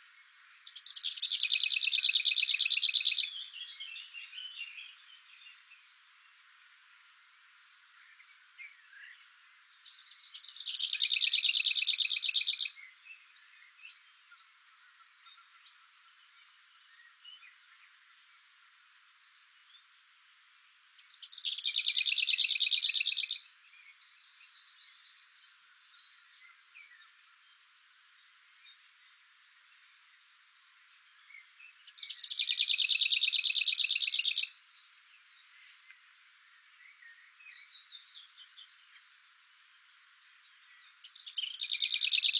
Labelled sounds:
Lesser Whitethroat (Curruca curruca)
- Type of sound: song